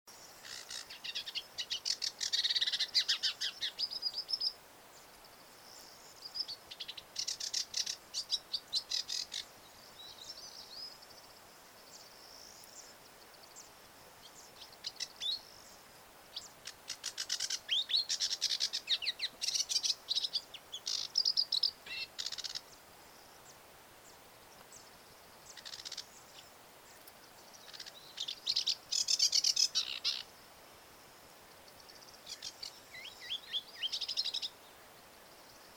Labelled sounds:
Sedge Warbler (Acrocephalus schoenobaenus)
- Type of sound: song
- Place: Cabeço de Vide, Fronteira, Portalegre, Portugal
- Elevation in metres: 220
- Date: 2015-04-19 11:00
- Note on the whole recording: Canto amorfo, ave em migração. Em azinheira isolada